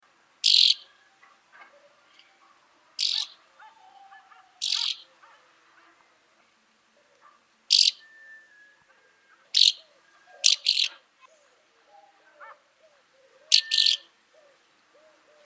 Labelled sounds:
Great Grey Shrike (Lanius excubitor)
- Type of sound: song
- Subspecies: koenigi
- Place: Vega de Rio Palmas, Fuerteventura, Spain
- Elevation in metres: 220
- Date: 2016-08-12